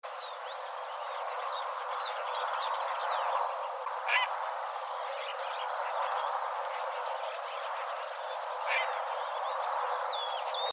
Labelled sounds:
Purple Heron (Ardea purpurea)
- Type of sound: flight call
- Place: Karaulbazar District, Bukhara Province, Uzbekistan
- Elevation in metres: 220
- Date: 2014-05-08 05:30